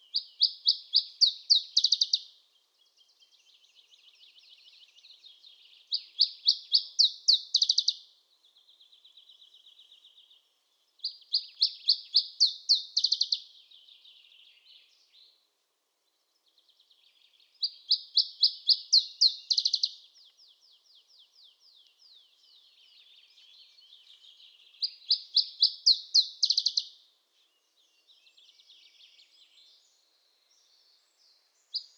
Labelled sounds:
Iberian Chiffchaff (Phylloscopus ibericus)
- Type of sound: song